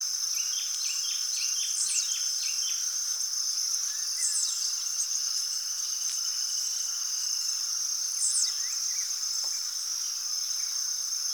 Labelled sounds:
Blue-black Grassquit (Volatinia jacarina)
- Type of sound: song
- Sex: male
- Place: Sertão de Mambucaba - Angra dos Reis - RJ, Brazil
- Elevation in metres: 10
- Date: 2011-12-27 07:03